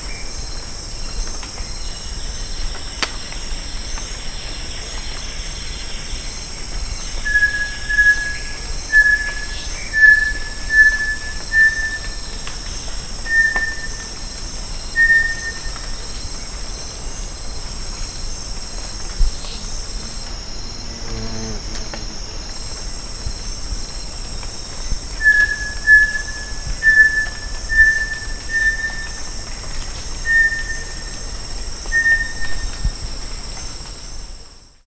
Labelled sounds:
Bartlett's Tinamou (Crypturellus bartletti)
- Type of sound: song